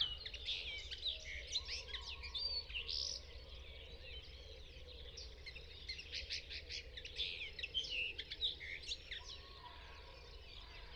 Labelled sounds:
Common Linnet (Linaria cannabina)
- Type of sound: song